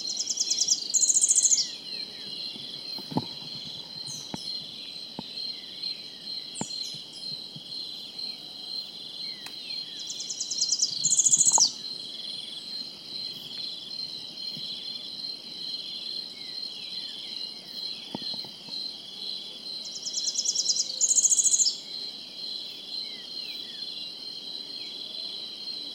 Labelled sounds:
Tropical Parula (Setophaga pitiayumi)
- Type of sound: song